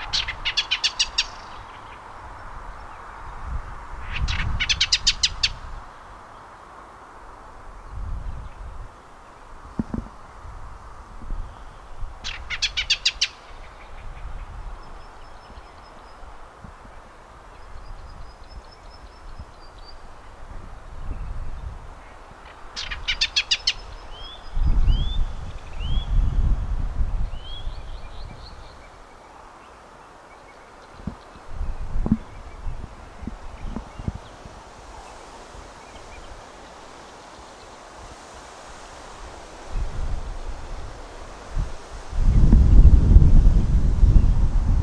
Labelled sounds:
Chestnut-vented Warbler (Curruca subcoerulea)
- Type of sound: call
- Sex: male
- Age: adult
- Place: Kloofeind, Bloemfontein, Free State, South Africa
- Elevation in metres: 1400
- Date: 2022-07-24 09:30